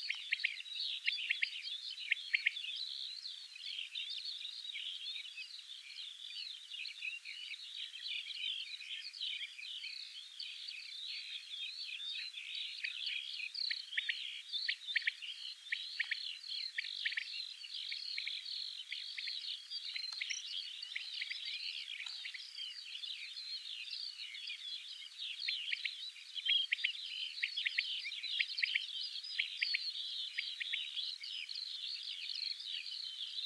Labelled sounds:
Common Quail (Coturnix coturnix)